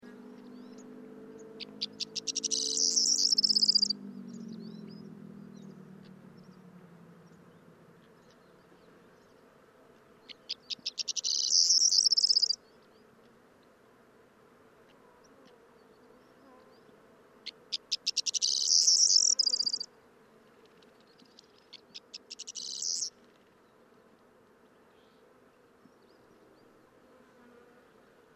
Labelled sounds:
Corn Bunting (Emberiza calandra)
- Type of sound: song
- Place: Anoia (near El Bruc), Barcelona, Catalunya, Spain
- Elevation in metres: 500
- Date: 2021-03-29 12:00